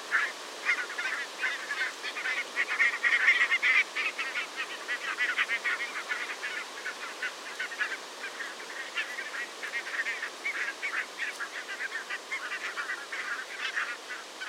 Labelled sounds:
Barnacle Goose (Branta leucopsis)
- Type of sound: call